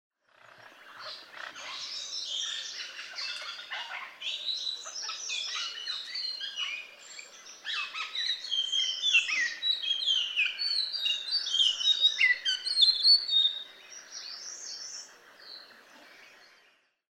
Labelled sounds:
Blue Whistling Thrush (Myophonus caeruleus)
- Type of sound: song
- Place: Pangot, Uttarakhand, India
- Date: 2019-04-12 05:30
- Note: ID certainty 90%. A somewhat scratchy start of the song strophe